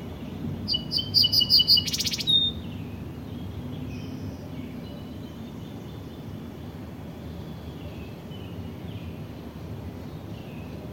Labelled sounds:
Song Sparrow (Melospiza melodia)
- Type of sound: song